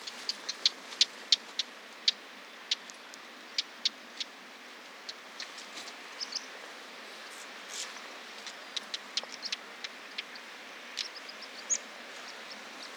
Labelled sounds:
Northern Wheatear (Oenanthe oenanthe)
- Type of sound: flight call
- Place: Ouessant, Finistère, Bretagne, France
- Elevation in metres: 20
- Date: 2020-08-16 09:00